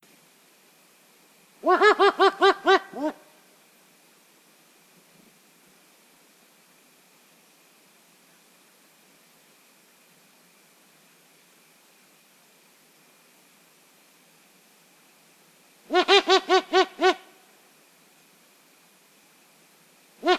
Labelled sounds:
Eurasian Eagle-Owl (Bubo bubo)
- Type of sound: alarm call
- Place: Aznalcázar, Sevilla, Andalucía, Spain
- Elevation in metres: 20
- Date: 2015-11-22 21:00